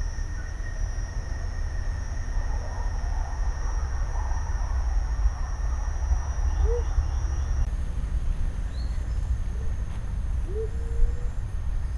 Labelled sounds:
Whooping Motmot (Momotus subrufescens)
- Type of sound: song